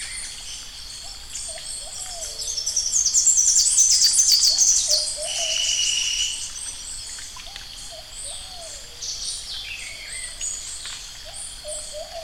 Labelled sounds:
Three-striped Warbler (Basileuterus tristriatus)
- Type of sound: song
- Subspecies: meridanus
- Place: Finca Monteverde at Olinda II, Merida, Venezuela
- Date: 2000-07-26 07:00
- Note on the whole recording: ID certainty 100%. (Archiv. tape 112 side B track 10 seq. D)